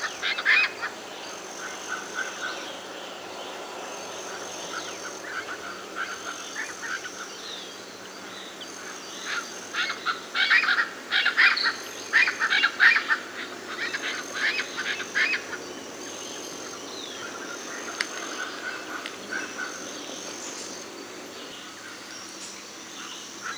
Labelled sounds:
East Brazilian Chachalaca (Ortalis araucuan)
- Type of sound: duet